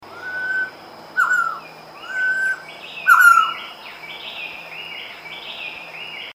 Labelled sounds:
White-tipped Quetzal (Pharomachrus fulgidus)
- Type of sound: song
- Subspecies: fulgidus
- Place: Henri Pittier NP, Aragua, Venezuela
- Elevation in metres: 1100
- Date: 2009-03-03